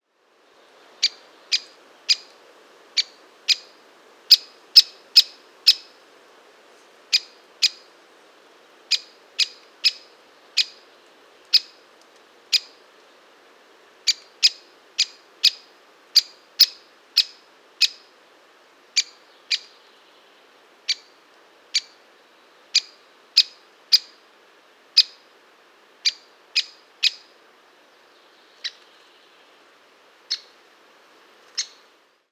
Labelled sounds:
Great Spotted Woodpecker (Dendrocopos major)
- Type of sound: call
- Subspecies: parroti
- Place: Arrondissement de Corte (near Asco), Haute-Corse, Corse, France
- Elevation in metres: 1000
- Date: 2021-06-25 09:30